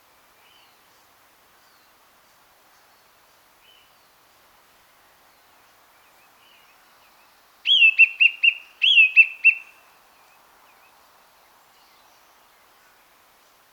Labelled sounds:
Song Thrush (Turdus philomelos)
- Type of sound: song